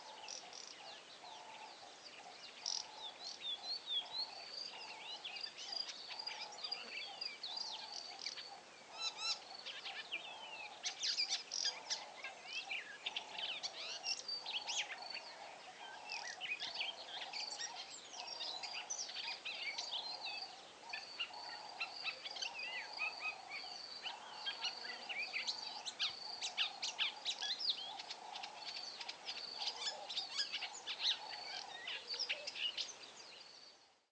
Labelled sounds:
Icterine Warbler (Hippolais icterina)
- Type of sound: song